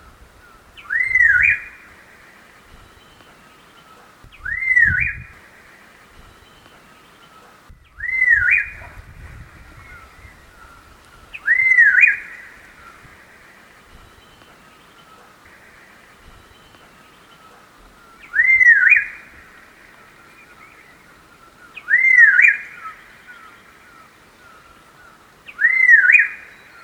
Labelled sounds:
Assam Laughingthrush (Trochalopteron chrysopterum)
- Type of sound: song